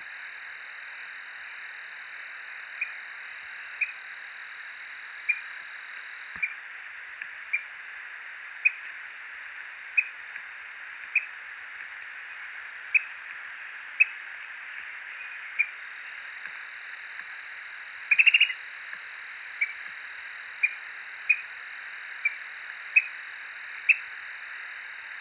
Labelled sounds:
Ash-throated Flycatcher (Myiarchus cinerascens)
- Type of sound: call